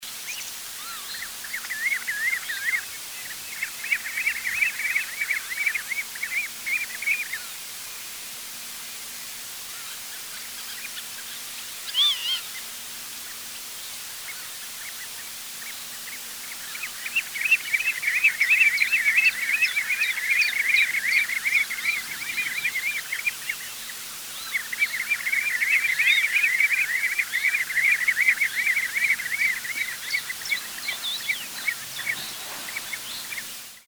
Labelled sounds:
Common Ringed Plover (Charadrius hiaticula)
- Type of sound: call
- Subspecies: hiaticula
- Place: Hallands Väderö, Sweden
- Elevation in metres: 0
- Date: 2016-05-20 14:51
- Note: Calls from two pairs meeting and standing close together